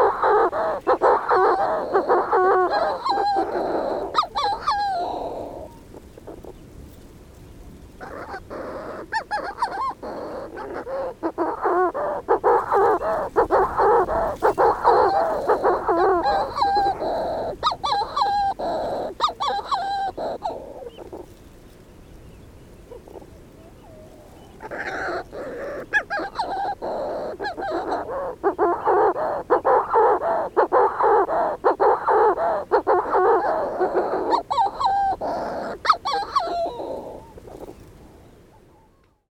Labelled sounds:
Manx Shearwater (Puffinus puffinus)
- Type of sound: Nest burrow calls